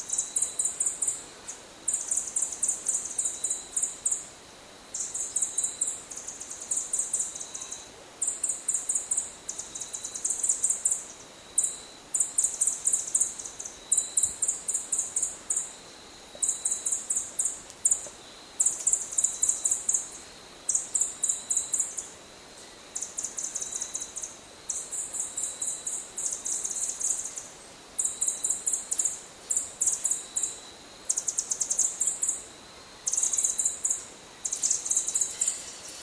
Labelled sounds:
Red Fody (Foudia madagascariensis)